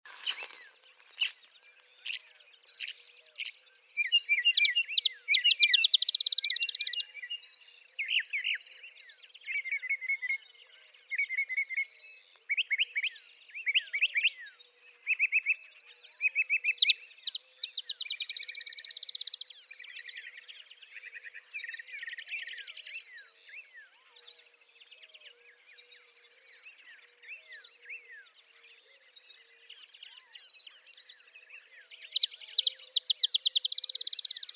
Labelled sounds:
Botteri's Sparrow (Peucaea botterii)
- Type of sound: song
- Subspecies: arizonae
- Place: State Line Road, Hidalgo County, New Mexico, United States
- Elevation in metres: 1200
- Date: 2015-05-27 04:54